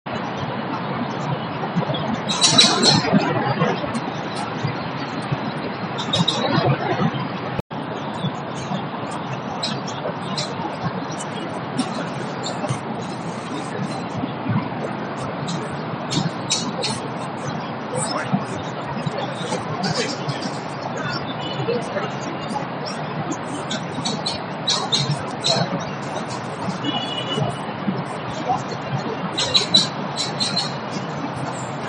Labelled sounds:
Chinese Blackbird (Turdus mandarinus)
- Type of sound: call
- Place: Shanghai, Shanghai China, China
- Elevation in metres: 20
- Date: 2020-12-03 12:30
- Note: I ofter hear this bird call in the park, but do not know what bird it is